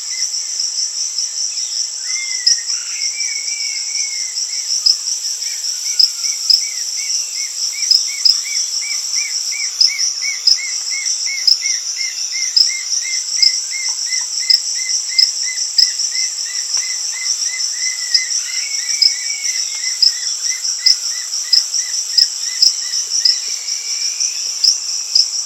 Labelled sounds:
Rufous-capped Nunlet (Nonnula ruficapilla)
- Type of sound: song